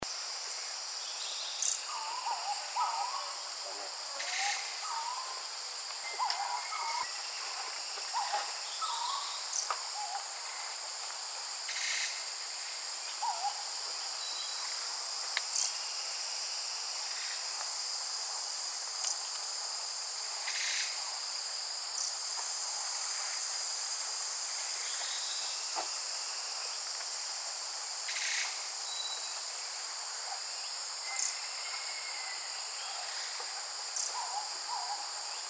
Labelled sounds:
Black-faced Dacnis (Dacnis lineata)
- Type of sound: call
- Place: Sacha Lodge, Sucumbios, Ecuador
- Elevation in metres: 250
- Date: 2009-02-24 10:10
- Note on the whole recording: Natural call from a female foraging in the Ceiba which houses the canopy tower, about 35m up